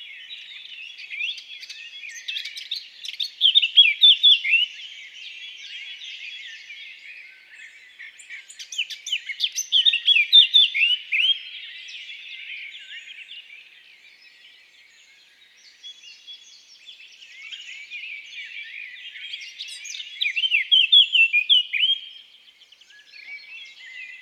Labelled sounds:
Eurasian Blackcap (Sylvia atricapilla)
- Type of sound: song